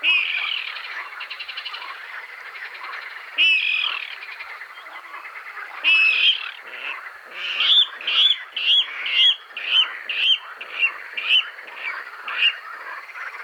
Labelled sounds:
Water Rail (Rallus aquaticus)
- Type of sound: call